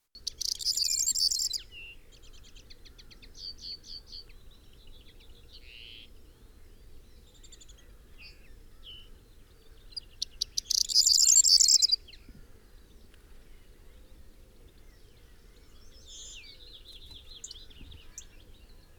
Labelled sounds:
Corn Bunting (Emberiza calandra)
- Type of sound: song
- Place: Ryedale District (near Helperthorpe), North Yorkshire, England, United Kingdom
- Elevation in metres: 90
- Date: 2018-06-01 05:04